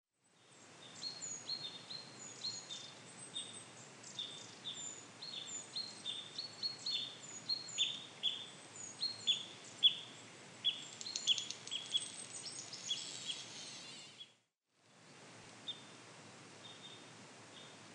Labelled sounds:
Parrot Crossbill (Loxia pytyopsittacus)
- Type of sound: flight call
- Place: Rötmyran, Östervåla area, Uppland, Sweden
- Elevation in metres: 80
- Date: 2014-03-11 06:25
- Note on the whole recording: Four cuts of birds flying by